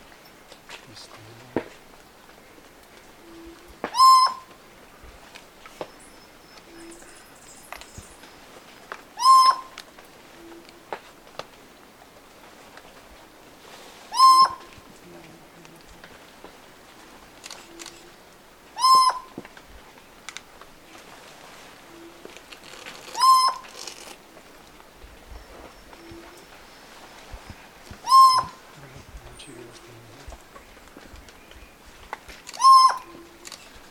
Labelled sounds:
Jocotoco Antpitta (Grallaria ridgelyi)
- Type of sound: call
- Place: Tapichalaca, Ecuador
- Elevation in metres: 2470
- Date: 2009-01-30 08:15